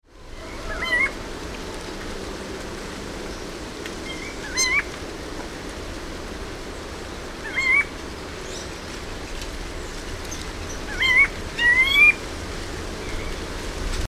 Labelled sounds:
Spectacled Thrush (Turdus nudigenis)
- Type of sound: call
- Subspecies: nudigenis
- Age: adult
- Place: East of and above Guayabetal, Cundinamarca, Colombia
- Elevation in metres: 1400
- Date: 2022-04-21 15:43